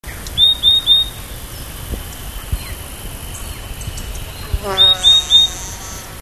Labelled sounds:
Finsch's Euphonia (Euphonia finschi)
- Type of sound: song
- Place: Belwaarde, Suriname
- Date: 2005-08-07
- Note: sweet triplets